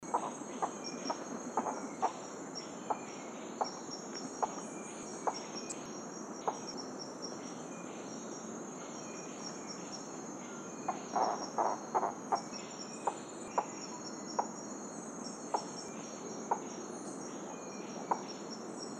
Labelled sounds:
Chestnut-breasted Malkoha (Phaenicophaeus curvirostris)
- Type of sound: call, flight call
- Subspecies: oeneicaudus
- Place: North Siberut, Kepulauan Mentawai, West Sumatra, Indonesia
- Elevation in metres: 50
- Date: 2019-08-24 06:28
- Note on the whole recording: "Mentawai Malkoha"